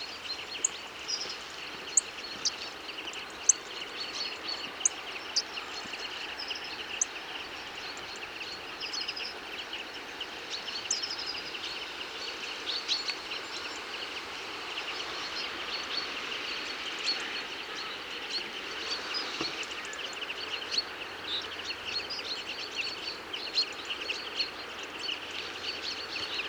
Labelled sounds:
Little Bunting (Emberiza pusilla)
- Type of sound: flight call